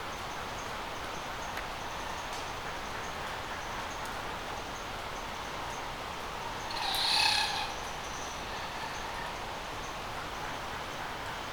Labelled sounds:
African Broadbill (Smithornis capensis)